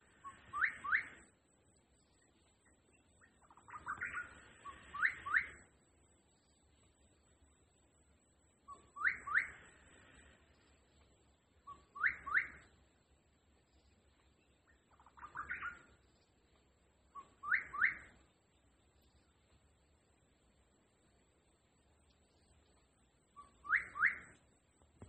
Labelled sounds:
Gorgeous Bushshrike (Telophorus viridis)
- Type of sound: song
- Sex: male
- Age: adult
- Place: Pugu Hills Nature Forest, Tanzania
- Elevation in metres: 200
- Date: 2024-04-10 13:48